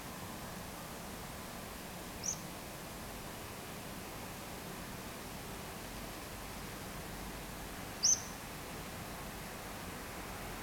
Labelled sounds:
Water Pipit (Anthus spinoletta)
- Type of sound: call, flight call, nocturnal flight call
- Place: Rochefort, Charente-Maritime, Nouvelle-Aquitaine, France
- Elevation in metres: 10
- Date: 2023-12-03 07:30